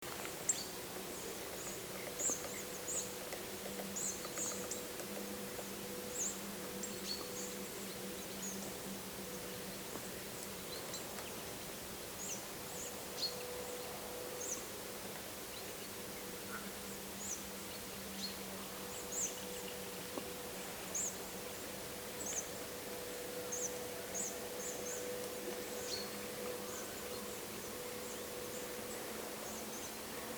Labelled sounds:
Hawfinch (Coccothraustes coccothraustes)
- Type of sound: call, flight call
- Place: Novokhopyorsky District, Voronezhskaya oblast, Russian Federation
- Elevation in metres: 80
- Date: 2014-08-18 06:30